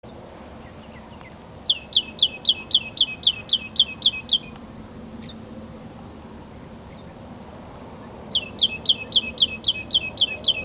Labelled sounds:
Great Tit (Parus major)
- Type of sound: song
- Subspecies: bokharensis
- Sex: male
- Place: Shieli District, Kyzylorda Province, Kazakhstan
- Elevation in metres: 140
- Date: 2014-05-02 06:30